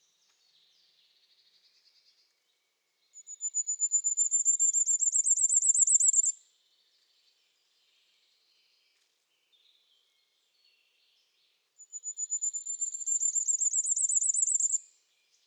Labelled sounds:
Common Firecrest (Regulus ignicapilla)
- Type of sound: song